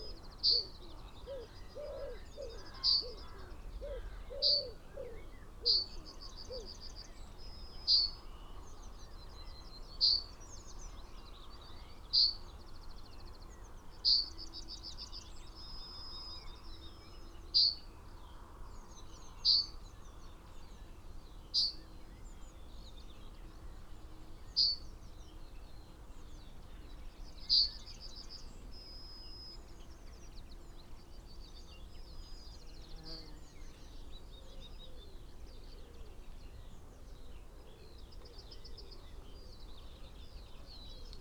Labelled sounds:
Yellowhammer (Emberiza citrinella)
- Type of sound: call